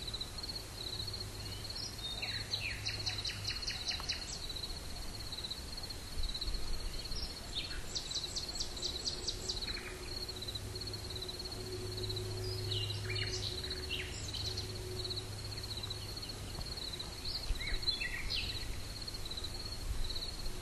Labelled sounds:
Common Nightingale (Luscinia megarhynchos)
- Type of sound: song